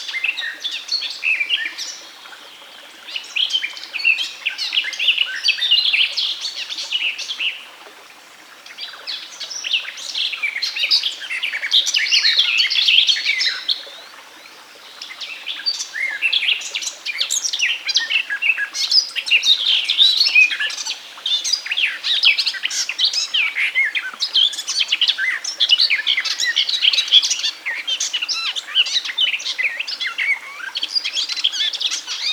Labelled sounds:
Garden Warbler (Sylvia borin)
- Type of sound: song